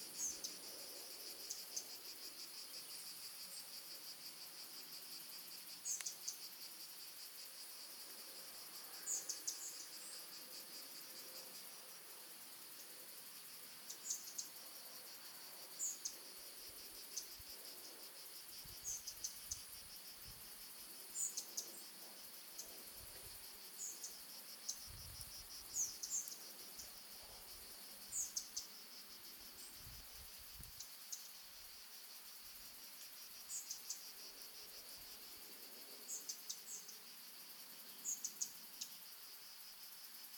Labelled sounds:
Spotted Flycatcher (Muscicapa striata)
- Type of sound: song